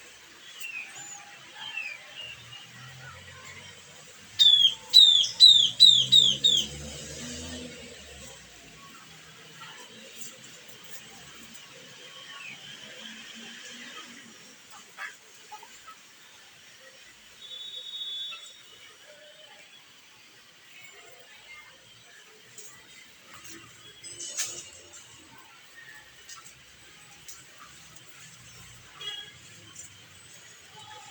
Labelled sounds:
Southern Beardless Tyrannulet (Camptostoma obsoletum)